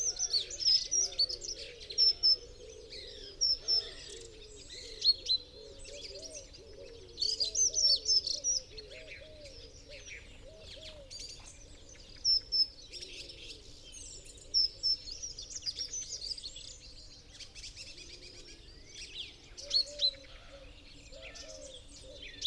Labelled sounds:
Great Tit (Parus major)
- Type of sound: call